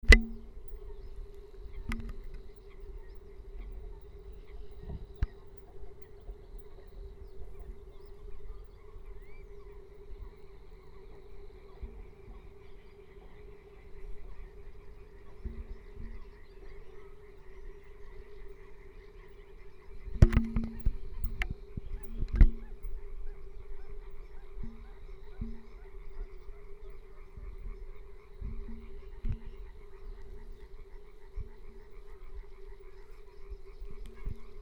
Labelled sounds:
Little Crake (Zapornia parva)
- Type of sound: song
- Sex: male
- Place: Gmina Milicz (near Niesułowice), milicki, Województwo dolnośląskie, Poland
- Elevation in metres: 110
- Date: 2016-04-29 20:00
- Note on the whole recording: Recording was not modifited